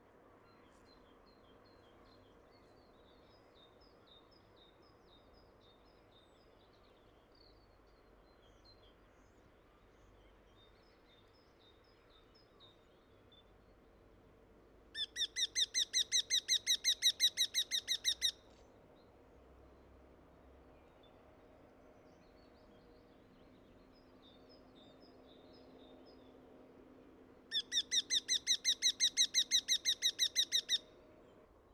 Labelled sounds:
Eurasian Wryneck (Jynx torquilla)
- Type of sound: song